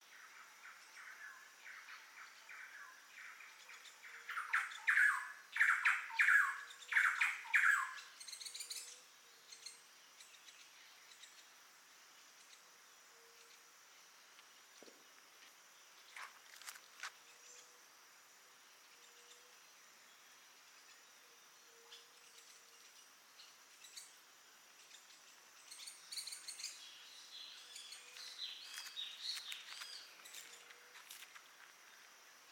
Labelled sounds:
Thrush-like Wren (Campylorhynchus turdinus)
- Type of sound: song
- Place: Hotel Fazenda Mato Grosso, Coxipo, Mato Grosso, Brazil
- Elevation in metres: 160
- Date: 2017-04-04 06:30